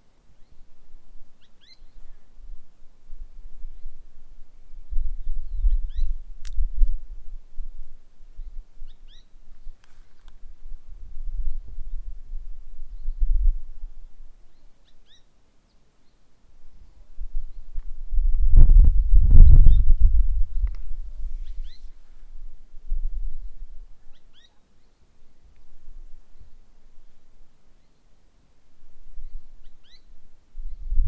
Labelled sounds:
Azara's Spinetail (Synallaxis azarae)